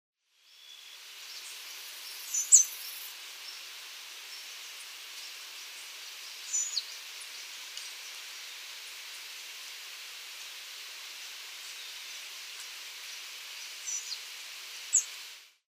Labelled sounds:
Blue-black Grassquit (Volatinia jacarina)
- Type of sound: call
- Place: Reserva Natural la Lucia, Vereda la Montaña, el Totumo, Ibagué, Tolima, Colombia
- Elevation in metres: 1300
- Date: 2017-06-05 10:08